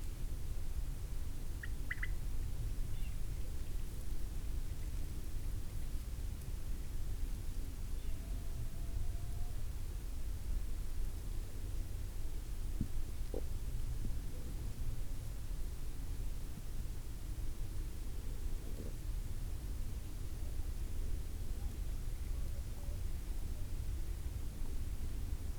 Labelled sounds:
Common Quail (Coturnix coturnix)
- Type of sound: song